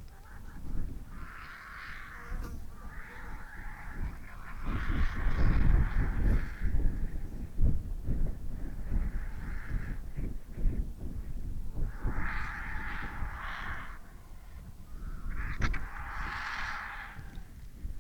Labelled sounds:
Griffon Vulture (Gyps fulvus)
- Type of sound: call